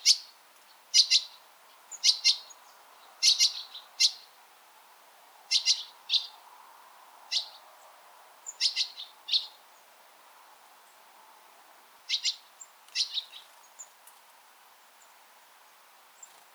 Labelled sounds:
Eurasian Tree Sparrow (Passer montanus)
- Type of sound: call